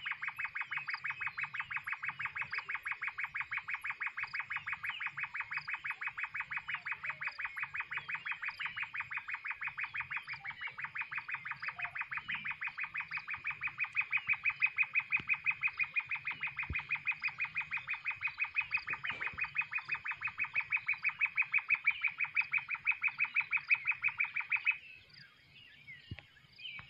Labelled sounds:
Slender-tailed Nightjar (Caprimulgus clarus)
- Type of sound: song